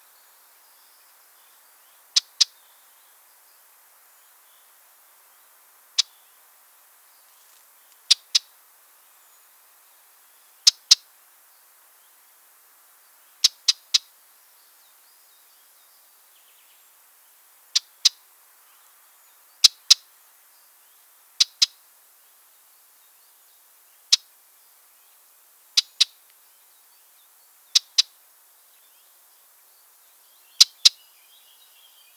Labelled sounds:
Red-backed Shrike (Lanius collurio)